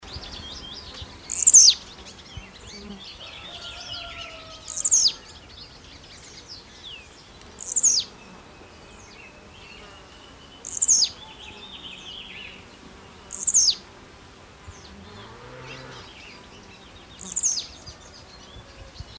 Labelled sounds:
Blue-black Grassquit (Volatinia jacarina)
- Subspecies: peruviensis